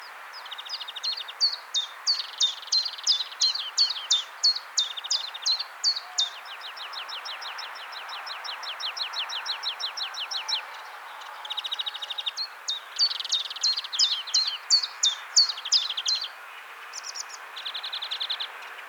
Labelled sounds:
Common Chiffchaff (Phylloscopus collybita)
- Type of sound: song
- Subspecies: collybita
- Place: De Held, Groningen, Netherlands
- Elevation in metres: 10
- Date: 2022-05-10 19:30